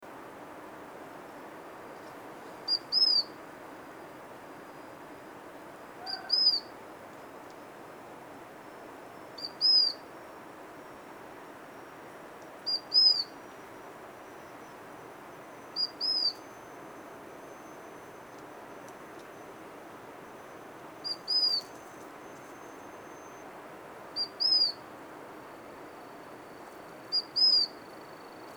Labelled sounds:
Taiwan Fulvetta (Fulvetta formosana)
- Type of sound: song
- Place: Alishan Township, Chiayi County, Taiwan Province, Taiwan
- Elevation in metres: 3200
- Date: 2013-06-21 09:35